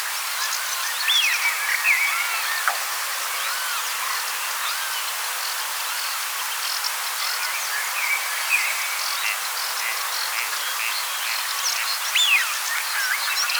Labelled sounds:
Eurasian Wigeon (Mareca penelope)
- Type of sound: song
- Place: Arrondissement Sint-Niklaas (near Kruibeke), East Flanders, Flanders, Belgium
- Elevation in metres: 0
- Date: 2024-04-13 19:30
- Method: in the hand